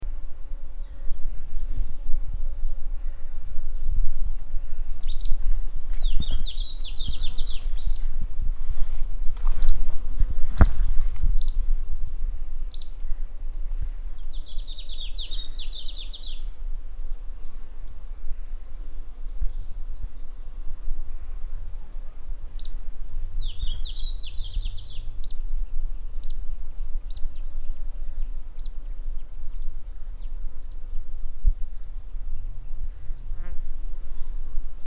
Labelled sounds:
Black Bee-eater (Merops gularis)
- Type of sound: call, flight call
- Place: Babanki, Mezam, Northwest, Cameroon
- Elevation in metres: 2100
- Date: 2015-11-25 10:30
- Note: One individual present. The recording was not modified